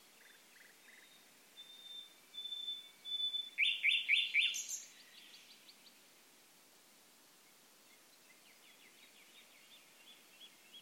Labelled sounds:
Common Nightingale (Luscinia megarhynchos)
- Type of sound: song